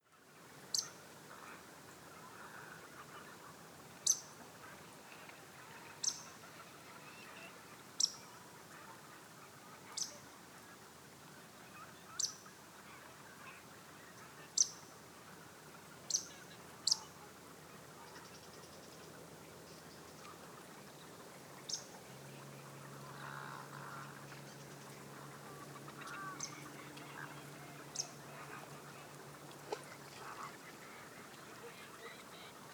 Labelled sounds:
Pied Kingfisher (Ceryle rudis)
- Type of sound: call
- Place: Yumurtalık Lagünleri Milli Parkı (Halep çamı ormanı), Adana, Turkey
- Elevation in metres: 0
- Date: 2020-12-13 13:15